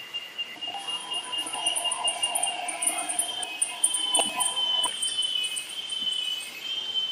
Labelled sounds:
Turquoise Tanager (Tangara mexicana)
- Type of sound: song
- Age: adult
- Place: Sinop, Cascalheiras - Mato Grosso, Brazil
- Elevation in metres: 340
- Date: 2022-09-19 10:45
- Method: in the hand